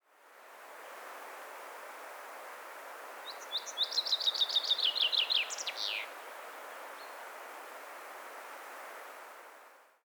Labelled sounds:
Common Chaffinch (Fringilla coelebs)
- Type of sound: song
- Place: Laterns (near Sankt Gerold), Bludenz District, Vorarlberg, Austria
- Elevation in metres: 1600
- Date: 2022-05-27 11:15
- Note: timber line (spruce), song of a male with two variations, variation B